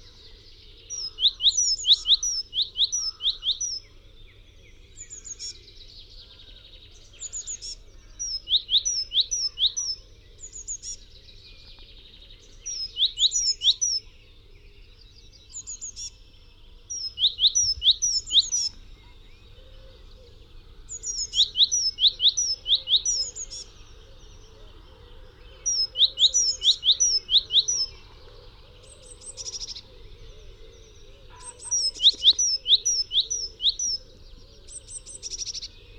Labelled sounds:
Great Tit (Parus major)
- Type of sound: call